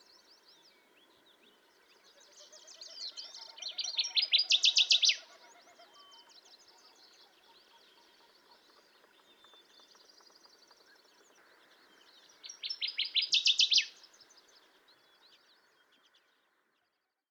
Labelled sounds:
Northern Waterthrush (Parkesia noveboracensis)
- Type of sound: song